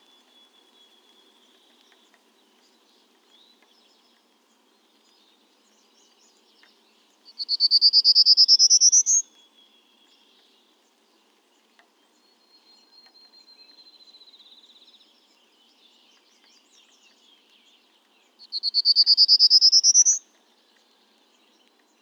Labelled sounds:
Prairie Warbler (Setophaga discolor)
- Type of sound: song